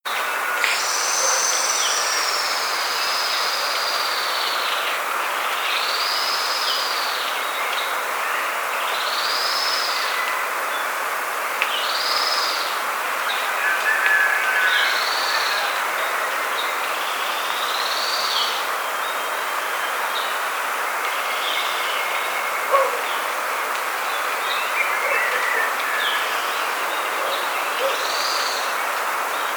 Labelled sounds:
Olivaceous Woodcreeper (Sittasomus griseicapillus)
- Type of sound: song
- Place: Santuario Bosque de Niebla, Mexico
- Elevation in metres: 1400
- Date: 2016-04-16 07:30